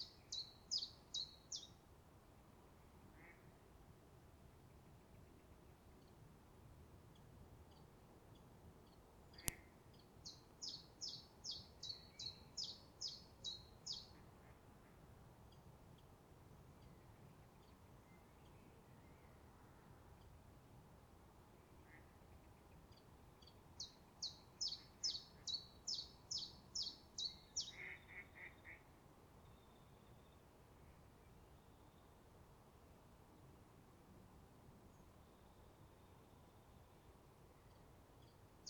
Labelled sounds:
Common Chiffchaff (Phylloscopus collybita)